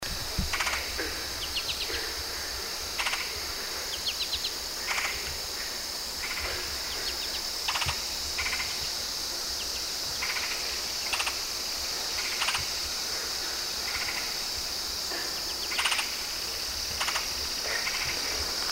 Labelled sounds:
Red-headed Woodpecker (Melanerpes erythrocephalus)
- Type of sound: begging call, call
- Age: juvenile
- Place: United States Cherohala Skyway, Rafter Road Wetland, Tennessee, United States
- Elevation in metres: 550
- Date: 2012-08-12 10:00